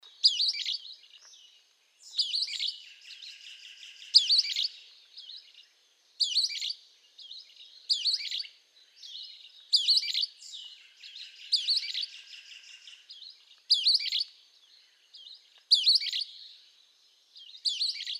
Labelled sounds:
Sulphur-bellied Flycatcher (Myiodynastes luteiventris)
- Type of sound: dawn song
- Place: Minas Nuevas, Álamos, Sonora, Mexico
- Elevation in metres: 400
- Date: 2018-07-26 05:23
- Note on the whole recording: another faintly in the background; Arroyo Aguamarina